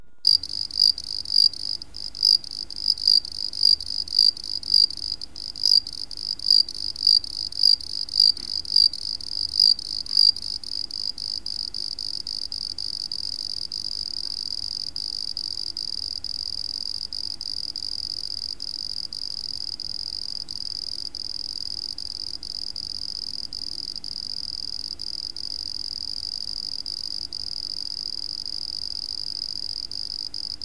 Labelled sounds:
Tinkling leaf-runner (Homoeoxipha lycoides)
- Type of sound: courtship song
- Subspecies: lycoides
- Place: Chiang Mai, Amphoe Hangdong, Khumphaya, Thailand
- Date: 1998-12-25 07:00